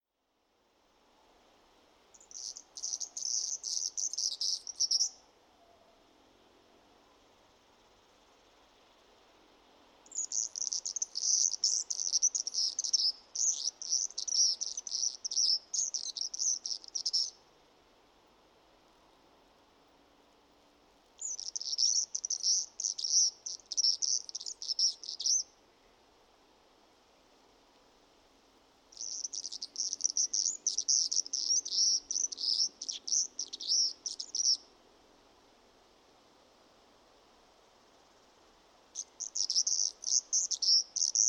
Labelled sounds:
River Warbler (Locustella fluviatilis)
- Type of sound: female song
- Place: Barkarö, Västerås, Västmanlands län, Sweden
- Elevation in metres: 20
- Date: 2022-07-02 23:00